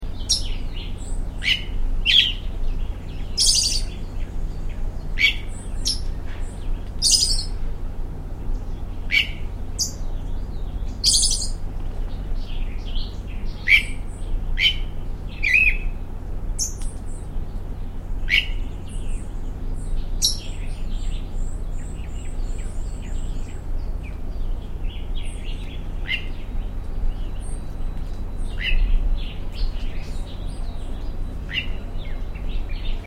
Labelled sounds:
Red-legged Thrush (Turdus plumbeus)
- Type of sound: song
- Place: Andros, Bahamas
- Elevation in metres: 0
- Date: 2010-04-29